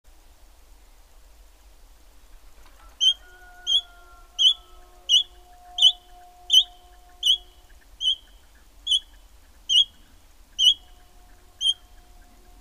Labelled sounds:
Black-winged Kite (Elanus caeruleus)
- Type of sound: call, flight call
- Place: espartinas, sevilla, andalucía, Spain
- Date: 2017-01-20